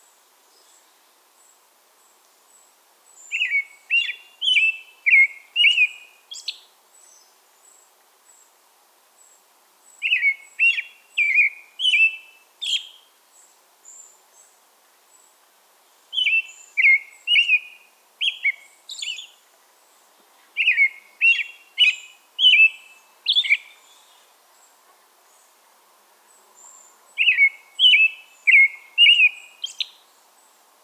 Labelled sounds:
American Robin (Turdus migratorius)